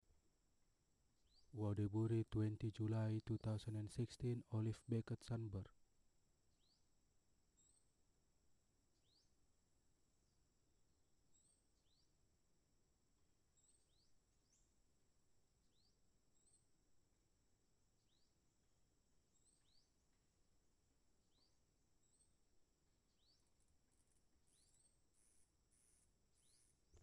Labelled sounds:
Olive-backed Sunbird (Cinnyris jugularis)
- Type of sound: call
- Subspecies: plateni
- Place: Waodeburi, North Buton Regency, South East Sulawesi, Indonesia
- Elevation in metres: 10
- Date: 2016-07-20 07:00